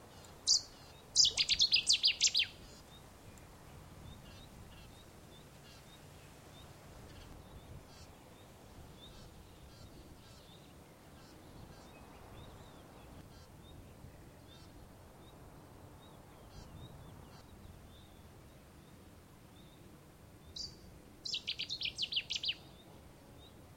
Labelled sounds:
Cetti's Warbler (Cettia cetti)
- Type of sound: song
- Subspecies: cetti
- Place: Baisse de cinq cent Francs, Camargue (Bouches du Rhône), France
- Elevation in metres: 0
- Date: 2017-06-24 08:30
- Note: Temps réduit entre les deux émissions